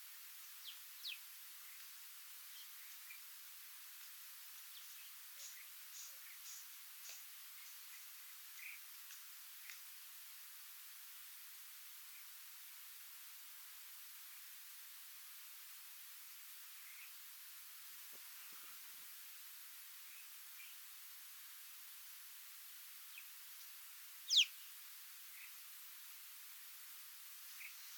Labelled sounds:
Alpine Chough (Pyrrhocorax graculus)